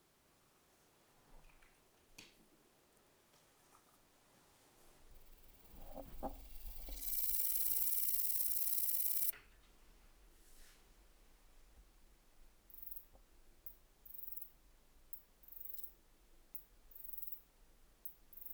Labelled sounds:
Ramme's Predatory Bush-cricket (Saga rammei)
- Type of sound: calling song
- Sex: male
- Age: adult
- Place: (N. Thessaloniki) hills at S edge of Ardameri (Mt. Hortiatis), 23VI2008 loc1, Greece
- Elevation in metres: 325
- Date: 2008-06-24 23:18
- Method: studio recording